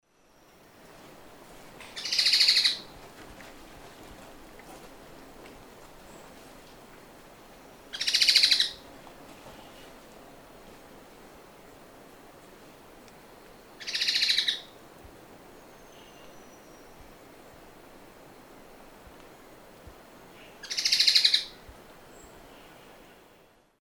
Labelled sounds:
Striped Treehunter (Thripadectes holostictus)
- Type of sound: song
- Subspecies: holostictus
- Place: Napo: upper Cordillera de los Huacamayos, Ecuador
- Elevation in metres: 2300